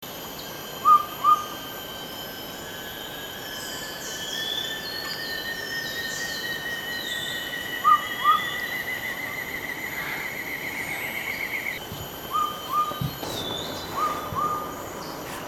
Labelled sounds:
Sunda Scimitar Babbler (Pomatorhinus bornensis)
- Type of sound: call
- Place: Amo, Temburong District, Brunei
- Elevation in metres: 100
- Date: 2019-04-30 07:00